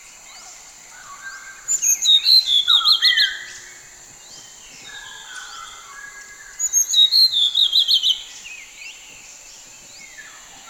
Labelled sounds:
Blue-throated Blue Flycatcher (Cyornis rubeculoides)